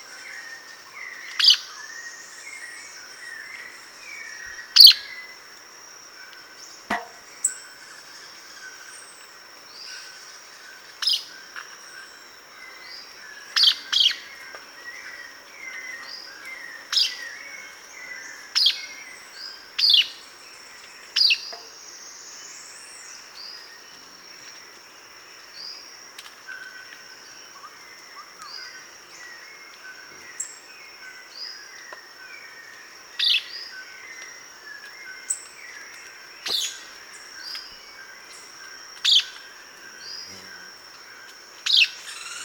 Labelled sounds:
Black-capped Foliage-gleaner (Philydor atricapillus)
- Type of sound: call